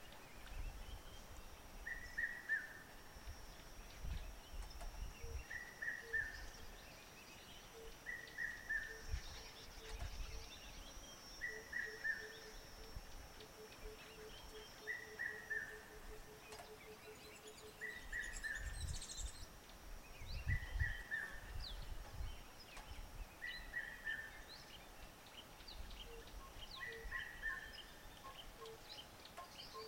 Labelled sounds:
Red-chested Cuckoo (Cuculus solitarius)
- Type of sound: song
- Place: Mara Siria Camp, Mara Triangle, Kenya
- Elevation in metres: 1800
- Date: 2014-10-26 09:00